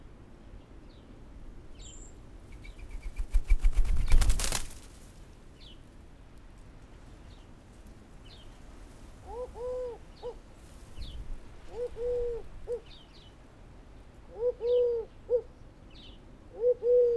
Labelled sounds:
Eurasian Collared Dove (Streptopelia decaocto)
- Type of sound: call, flight call, song
- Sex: female, male
- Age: adult
- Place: Ryedale District, (near Helperthorpe), North Yorkshire, England, United Kingdom
- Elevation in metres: 80
- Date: 2021-02-14 08:34
- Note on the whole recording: Collared dove song ... call ... dpa 4060s clipped to twigs to Zoom H5 ... taken from extended recording ... background noise